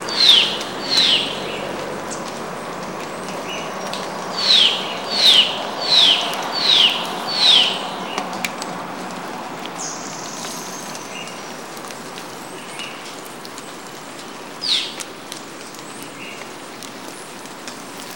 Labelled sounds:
Turquoise Jay (Cyanolyca turcosa)
- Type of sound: call
- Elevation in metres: 2150
- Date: 2017-11-10 07:30
- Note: One of a small flock